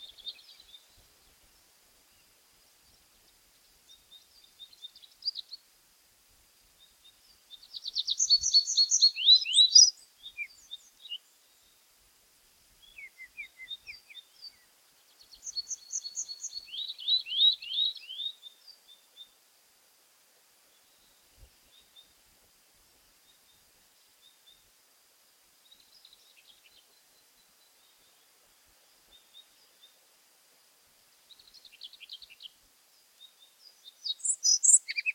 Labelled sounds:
Semicollared Flycatcher (Ficedula semitorquata)
- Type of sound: song